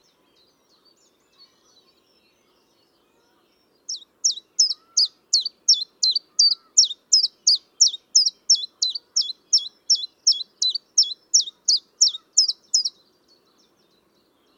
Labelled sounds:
Common Chiffchaff (Phylloscopus collybita)
- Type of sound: song